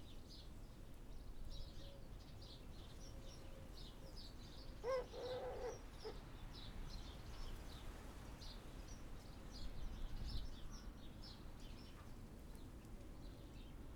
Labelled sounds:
Eurasian Collared Dove (Streptopelia decaocto)